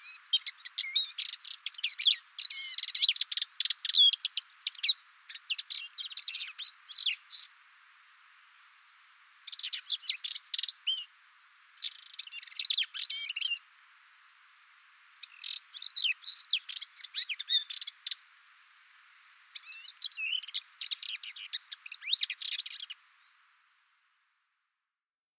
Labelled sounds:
Moltoni's Warbler (Curruca subalpina)
- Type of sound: song